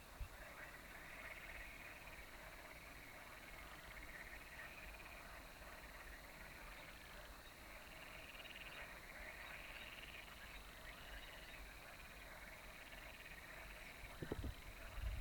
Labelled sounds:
Baillon's Crake (Zapornia pusilla)
- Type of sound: song